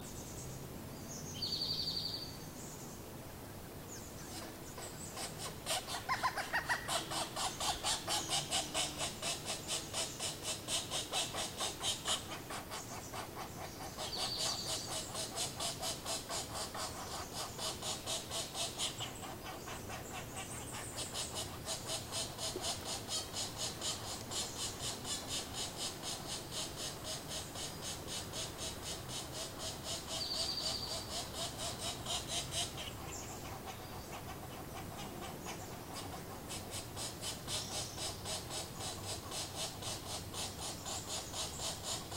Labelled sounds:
Pileated Woodpecker (Dryocopus pileatus)
- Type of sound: begging call, call, drumming
- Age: juvenile
- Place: Burma Drive, Nanaimo, British Columbia, Canada
- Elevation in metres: 130
- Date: 2016-06-07 14:00
- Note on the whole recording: The recording was extracted from the last 6 minutes of a 59 minute video taken with my camera, a Panasonic FZ200, with an added external Sennheiser MKE 400 microphone set up on a tripod in the parking area of the entrance to Linley Valley (Coddle Lake) Park at the end of Burma Road in Nanaimo, BC. A PIWO nest that had been discovered nine days earlier on May 29 still had two nestlings. Adults returned to feed the nestlings roughly every hour. While waiting, the nestlings were generally quiet. The nest was about 5 meters up in a large snag about 1 meter from the top and about 10 meters from the parking area. The recording starts with both nestlings sticking their heads out of the nest waiting. At 0:05 a male adult arrives at the nest. One nestlings starts begging while the other gives out a short adult-like call and gets the first meal, regurgitated by the adult, at 00:07. That nestling proceeds to disappear into the nest leaving the other nestling alone to beg to the adult. At 0:12 this second nestling gets its first meal. At 0:19 this nestling gets a second meal. After poking at the adult the nestling gets a third course at 0:33 and a fourth at 0:43. Subsequent attempts to poke the adult for more fail and the adult just hangs on the tree as if waiting for something for 4 more minutes during which time the nestling begs continuously. Finally, the adult leaves after nearly 5 minutes at the nest. A few seconds later at 5:33 a drumming sound is heard, presumably by the adult, and both nestling heads appear outside the nest. The first nestling makes a couple more adult like calls at 5:40 and the camera battery dies shortly thereafter ending the recording. The recording will end up online eventually and I will provide a link here